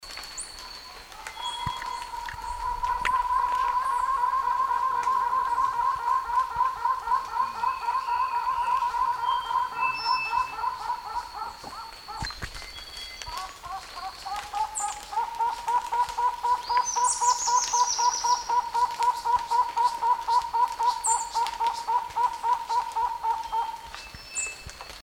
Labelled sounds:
Prong-billed Barbet (Semnornis frantzii)
- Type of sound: Song
- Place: Cerro Santiago, Comarca Ngäbe-Buglé, Panama
- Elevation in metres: 1600
- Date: 2011-06-23